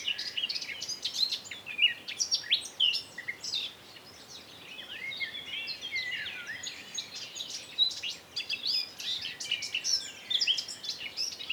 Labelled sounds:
Eurasian Blackcap (Sylvia atricapilla)
- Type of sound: song